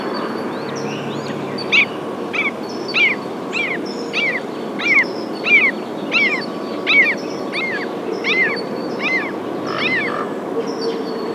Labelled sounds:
Red-shouldered Hawk (Buteo lineatus)
- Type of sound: call
- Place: East Loma Alta Drive, Altadena, Los Angeles County, California, United States
- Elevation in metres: 460
- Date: 2020-04-14 13:52
- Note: Loud calls while two birds were soaring. The one calling had its talons extended downward. Recorded at a range of roughly 70 meters. Equipment: Sony PCM-M10, Sennheiser ME62, and a Telinga 22 inch parabola hand-held